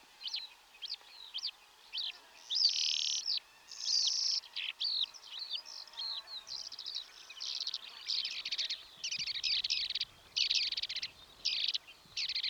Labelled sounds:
Mediterranean Short-toed Lark (Alaudala rufescens)
- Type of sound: song